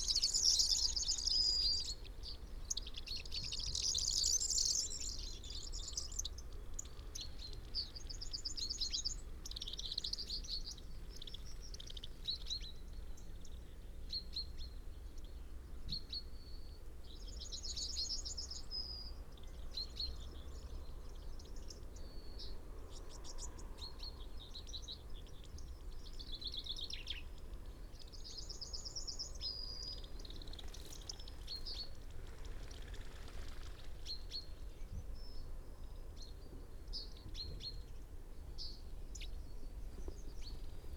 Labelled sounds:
Corn Bunting (Emberiza calandra)